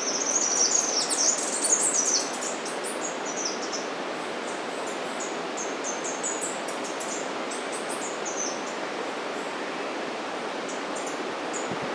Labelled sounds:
Three-striped Warbler (Basileuterus tristriatus)